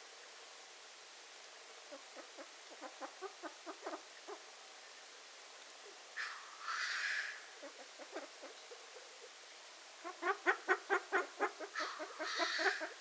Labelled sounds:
Black Grouse (Lyrurus tetrix)